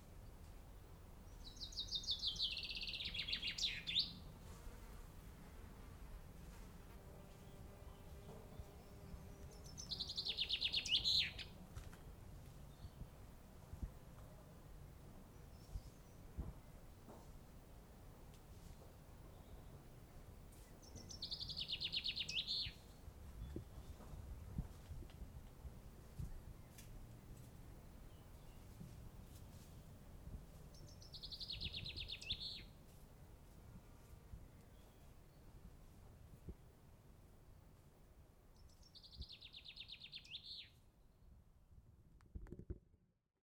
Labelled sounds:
Common Chaffinch (Fringilla coelebs)
- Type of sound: song